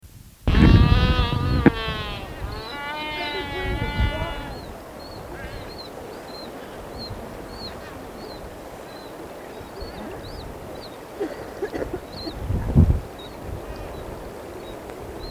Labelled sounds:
Black-browed Albatross (Thalassarche melanophris)
- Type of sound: call
- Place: West Point, Falkland Islands, United Kingdom
- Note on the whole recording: Previously published on AVoCet as AV7561. Certainty: 100%. ID determined by: seen. GPS: GeoHack. digitized from cassette